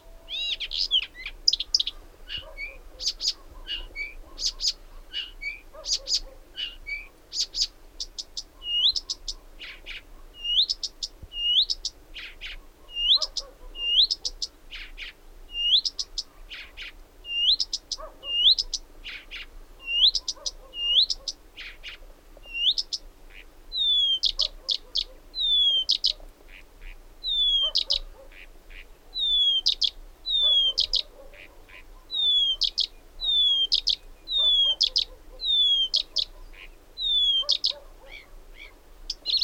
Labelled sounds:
Blyth's Reed Warbler (Acrocephalus dumetorum)
- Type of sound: song